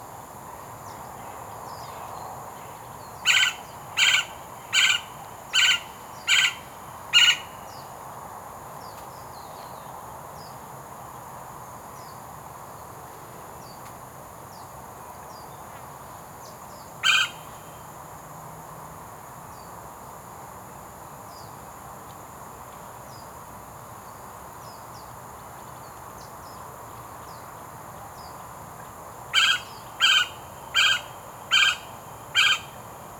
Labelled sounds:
Gila Woodpecker (Melanerpes uropygialis)
- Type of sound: call
- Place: Yuma East Wetlands, Yuma, Arizona, United States
- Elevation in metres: 40
- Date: 2023-05-17 07:30
- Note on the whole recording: About 10m away in cottonwood/mesquite dominated restoration area